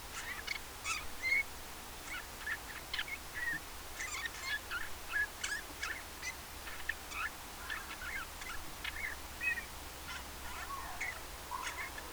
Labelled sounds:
Eurasian Bullfinch (Pyrrhula pyrrhula)